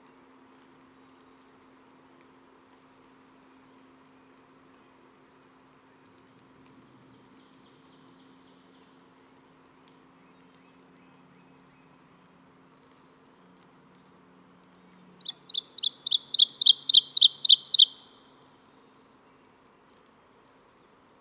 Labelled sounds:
Ovenbird (Seiurus aurocapilla)
- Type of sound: song